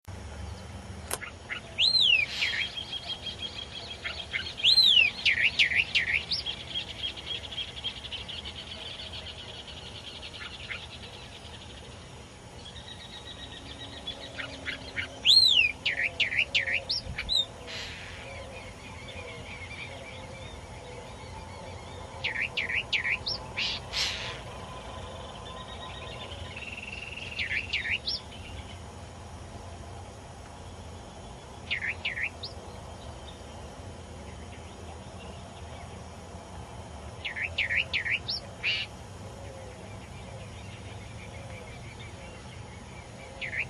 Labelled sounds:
Chalk-browed Mockingbird (Mimus saturninus)
- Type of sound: song
- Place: Minas, Uruguay
- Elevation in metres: 00
- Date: 2006-09-08 8:33